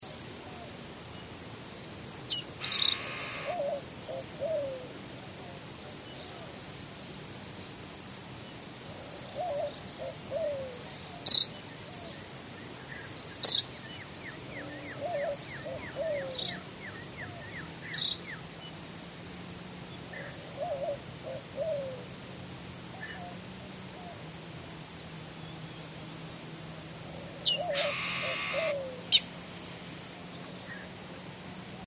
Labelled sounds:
Yellow-shouldered Blackbird (Agelaius xanthomus)
- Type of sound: song
- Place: La Parguera, Parguera, Lajas, Puerto Rico
- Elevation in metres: 60
- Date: 2021-05-02 07:00
- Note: Recording made by Audiomoth